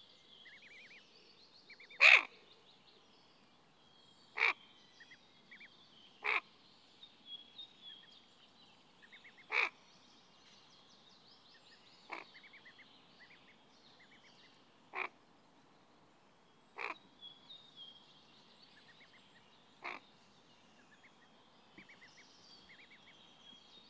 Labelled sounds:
Common Goldeneye (Bucephala clangula)
- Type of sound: call